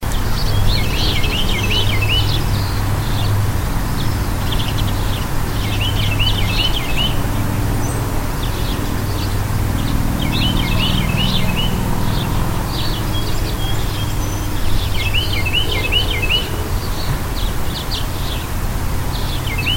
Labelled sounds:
Carolina Wren (Thryothorus ludovicianus)
- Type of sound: song
- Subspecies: ludovicianus
- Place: Yard, Croton, New York, United States
- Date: 2015-04-05 09:15